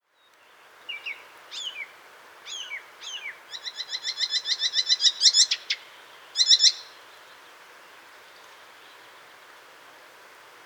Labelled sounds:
Icterine Warbler (Hippolais icterina)
- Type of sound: song
- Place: Sandvika, Lierne, Trøndelag, Norway
- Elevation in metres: 480
- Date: 2021-05-30 10:10